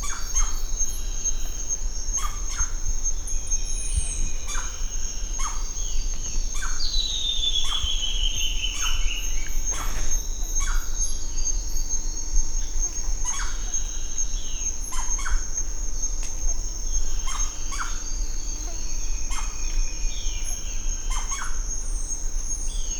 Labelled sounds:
Stresemann's Bristlefront (Merulaxis stresemanni)
- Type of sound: call